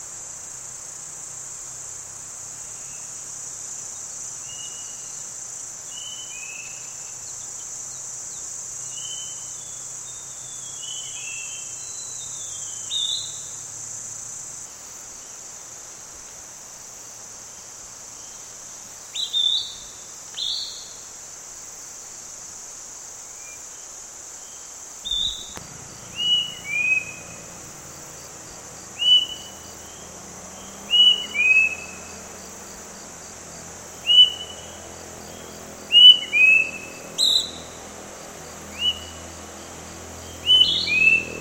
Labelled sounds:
Rusty-breasted Cuckoo (Cacomantis sepulcralis)
- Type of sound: song
- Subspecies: virescens
- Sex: male
- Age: adult
- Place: Lore Lindu National Park, Sulawesi, Indonesia
- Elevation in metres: 1900
- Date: 2016-07-27 10:30